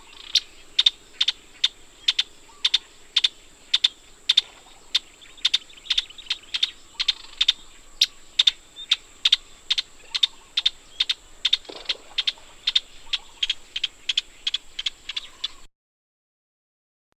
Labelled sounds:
Striated Grassbird (Megalurus palustris)
- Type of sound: song